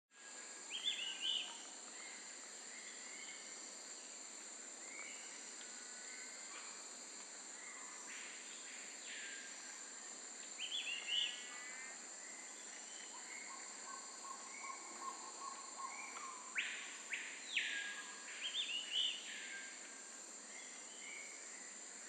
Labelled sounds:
Tiny Tyrant-Manakin (Tyranneutes virescens)
- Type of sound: song
- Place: Reserva Florestal Adolpho Ducke, Manaus, Amazonas, Brazil
- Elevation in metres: 80
- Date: 2014-07-18 16:00